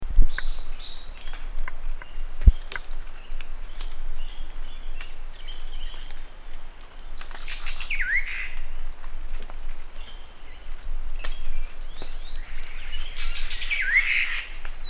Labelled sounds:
Malia (Malia grata)
- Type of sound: call
- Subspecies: stresemanni
- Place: Anaso Track, Lore Lindu National Park, Sulawesi, Indonesia
- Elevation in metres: 1950
- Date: 2011-08-10 08:30